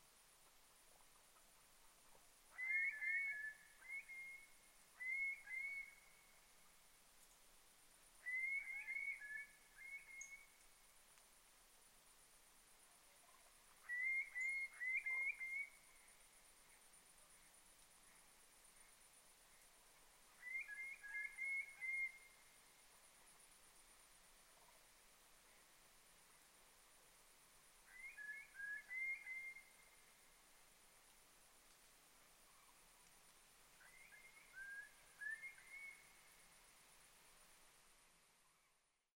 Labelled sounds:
Eurasian Curlew (Numenius arquata)
- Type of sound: call